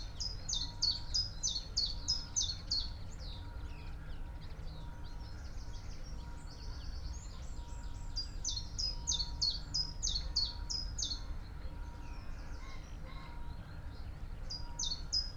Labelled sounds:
Eurasian Blackcap (Sylvia atricapilla)
- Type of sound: song